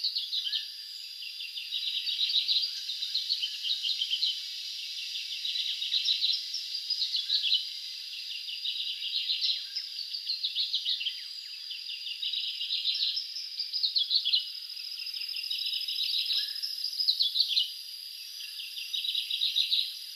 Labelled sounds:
Two-banded Warbler (Myiothlypis bivittata)